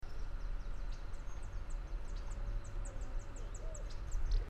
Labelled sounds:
Brown Firefinch (Lagonosticta nitidula)
- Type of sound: call
- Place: Gunn's camp, Okavango, Botswana
- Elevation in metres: 950
- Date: 1998-09-16 05:30